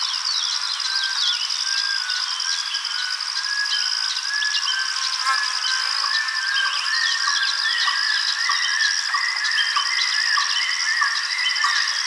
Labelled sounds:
Barred Long-tailed Cuckoo (Cercococcyx montanus)
- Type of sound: song
- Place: Vikongwa camp and general area, Ndundulu, Udzungwa Mts, Tanzania
- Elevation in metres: 1385
- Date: 2018-11-02 09:14